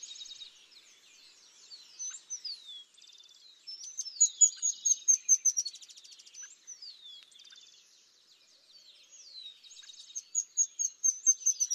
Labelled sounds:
Ash-browed Spinetail (Cranioleuca curtata)